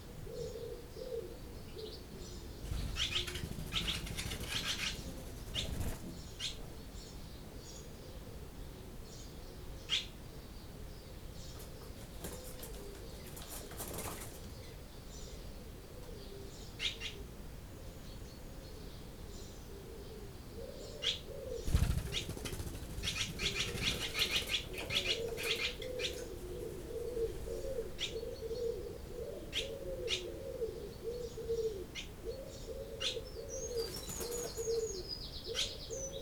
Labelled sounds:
Barn Swallow (Hirundo rustica)
- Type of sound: call